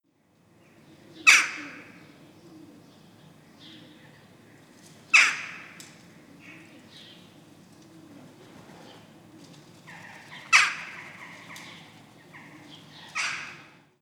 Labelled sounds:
Western Jackdaw (Coloeus monedula)
- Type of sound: call
- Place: Cordes-sur-Ciel, Tarn, Occitanie, France
- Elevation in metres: 280
- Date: 2020-04-12 08:30